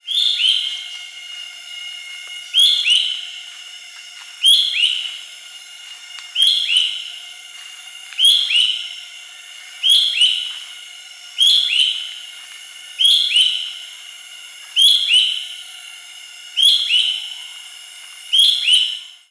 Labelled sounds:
Malaysian Hawk-Cuckoo (Hierococcyx fugax)
- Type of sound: song
- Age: adult
- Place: Mersing (near Jementah), Johor, Malaysia
- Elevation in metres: 50
- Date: 2018-05-06 08:00